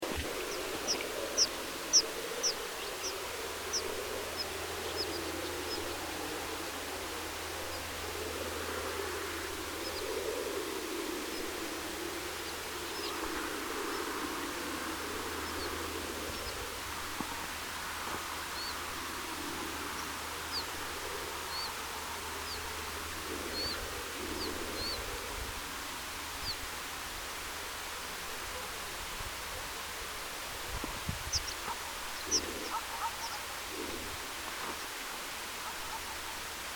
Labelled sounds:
Horned Lark (Eremophila alpestris)
- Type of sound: flight call
- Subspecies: flava
- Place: Konstancin-Jeziorna (near Parcela-Obory), Piaseczno County, Mazowieckie, Poland
- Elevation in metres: 80
- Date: 2013-01-15 15:20
- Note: Probably male and young female, taking of and in the flight, same as XC118320